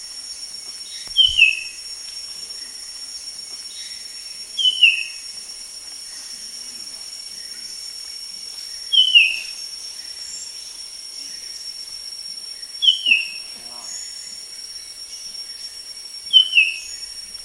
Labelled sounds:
Lesser Green Leafbird (Chloropsis cyanopogon)
- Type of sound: song
- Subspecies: cyanopogon
- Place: Rainforest Discovery Center, Forest Trail, Sepilok, Sandakan, Sabah, Malaysia
- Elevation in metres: 20
- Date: 2015-08-28 10:00